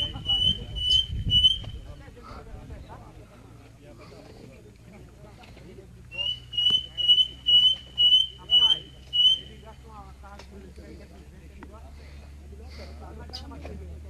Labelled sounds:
Striped Cuckoo (Tapera naevia)
- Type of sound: song